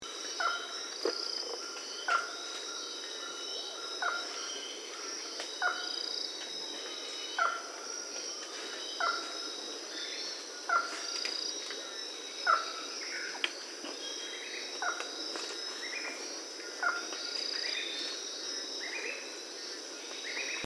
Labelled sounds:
Cryptic Forest Falcon (Micrastur mintoni)
- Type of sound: call
- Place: Cristalino Jungle Lodge, MT, Brazil
- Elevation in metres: 250
- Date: 2009-08-28 08:00